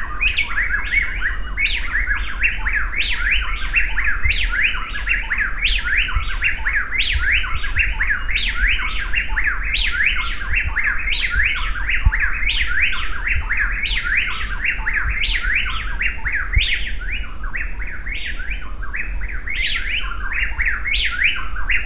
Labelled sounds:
Plain-tailed Wren (Pheugopedius euophrys)
- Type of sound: song